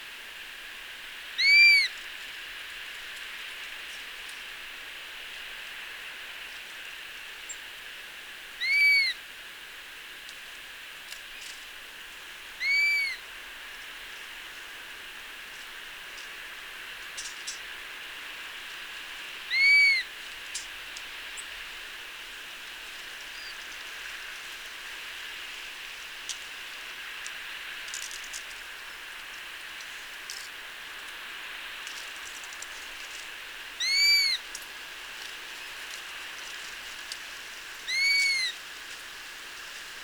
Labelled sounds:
Dusky-capped Flycatcher (Myiarchus tuberculifer)
- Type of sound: call